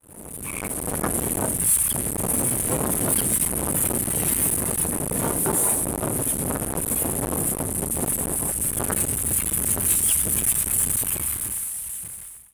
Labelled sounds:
Collared Pratincole (Glareola pratincola)
- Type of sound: flight call
- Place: Rodopi, East Macedonia and Thrace, Decentralized Administration of Macedonia and Thrace, Greece
- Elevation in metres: 20
- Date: 2017-07-08 08:00